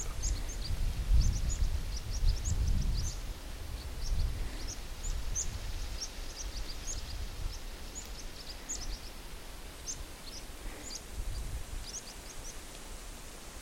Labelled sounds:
Meadow Pipit (Anthus pratensis)
- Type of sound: call
- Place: Långmyren, Skyttorp-Knypplan, Uppland, Sweden
- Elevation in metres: 50
- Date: 2014-10-05 11:00